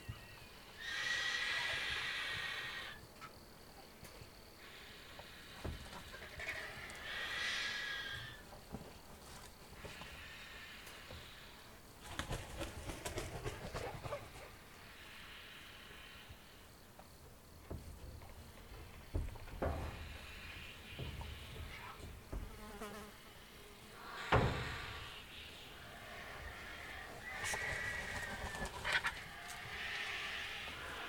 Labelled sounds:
Griffon Vulture (Gyps fulvus)
- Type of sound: call